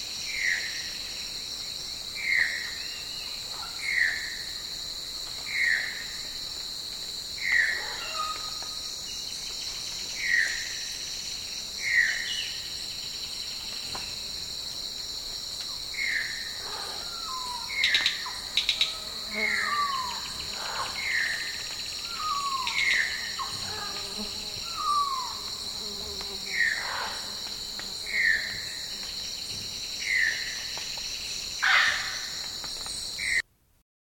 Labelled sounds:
Pavonine Quetzal (Pharomachrus pavoninus)